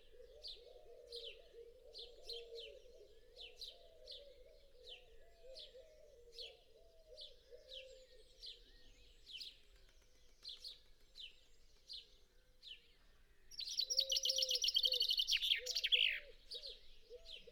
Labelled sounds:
Common Chaffinch (Fringilla coelebs)
- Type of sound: song